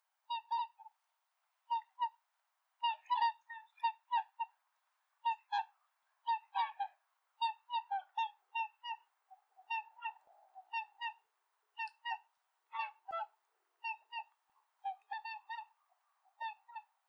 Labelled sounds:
Whooper Swan (Cygnus cygnus)
- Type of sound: flight call
- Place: Landkreis Dahme-Spreewald (near Heidesee), Brandenburg, Germany
- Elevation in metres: 30
- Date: 2023-02-07 11:34